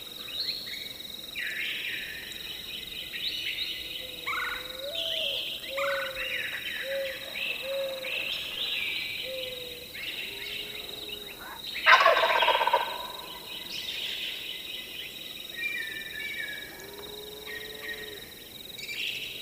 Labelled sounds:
Wild Turkey (Meleagris gallopavo)
- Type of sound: song